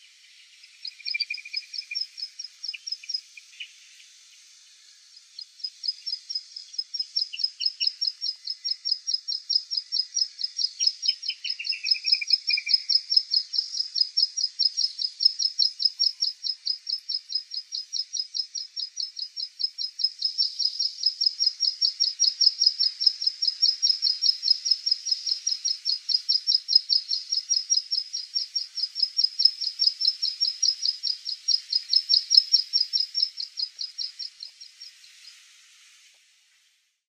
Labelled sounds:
Plain Prinia (Prinia inornata)
- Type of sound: song